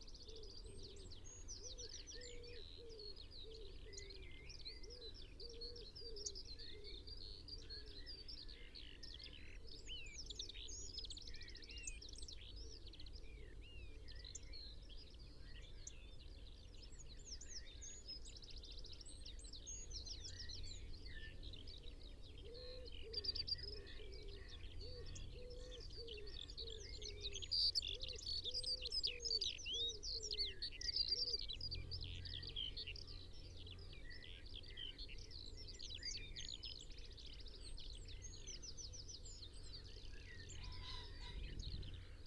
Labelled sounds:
Yellowhammer (Emberiza citrinella)
- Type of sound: call